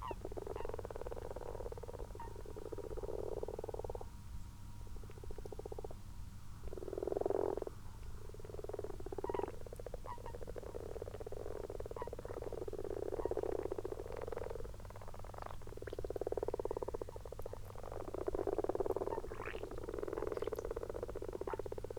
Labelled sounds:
Common Frog (Rana temporaria)
- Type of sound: advertisement call